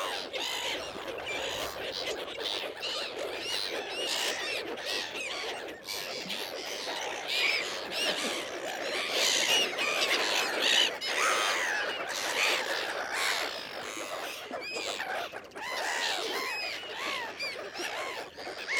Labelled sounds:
Black-headed Gull (Chroicocephalus ridibundus)
- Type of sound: call